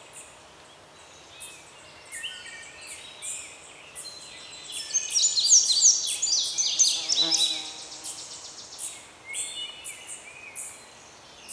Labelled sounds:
Indigo Bunting (Passerina cyanea)
- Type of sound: song